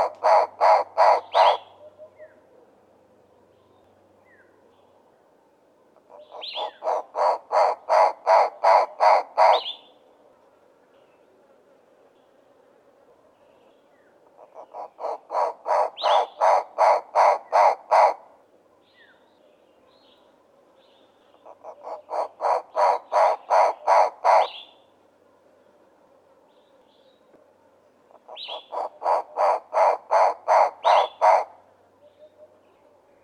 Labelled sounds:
Knysna Turaco (Tauraco corythaix)
- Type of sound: call